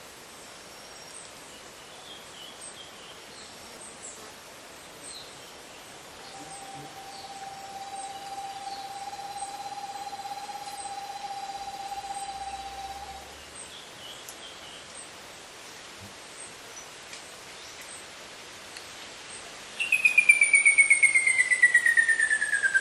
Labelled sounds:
Slaty Bristlefront (Merulaxis ater)
- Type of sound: (similar to the Black-capped-Screech-owl), Song 2 (?), Sub-song, song
- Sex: male
- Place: Fazenda Angelim, Ubatuba SP, Brazil
- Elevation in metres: 30
- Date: 2018-07-20 11:56
- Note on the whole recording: Canto diferente (talvez sub-canto), emitido pelo macho após uso de playback. A ave estava no sub-bosque escuro de uma trilha "alternativa" na Fazenda Angelim. Toda a sequência da vocalização foi gravada, o método foi montar o microfone e gravador com o uso de um monopé, e tocar o playback . Ao término do playback, liguei o gravador e deixei gravando até o momento que a ave parou de vocalizar . A gravação foi totalmente feita com a ave à menos de 2 metros do microfone . Ave vocalizando no mesmo local sem mudar sua posição (claro que não estava estática) . O dia estava bastante nublado, com poucas manchas de céu aberto